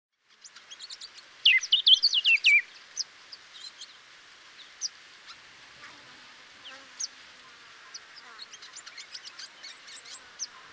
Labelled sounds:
Moustached Grass Warbler (Melocichla mentalis)
- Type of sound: song
- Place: Nyachisala Forest, Kakoma, Mwinilunga, Northwestern Province, Zambia
- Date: 2019-09-18 11:30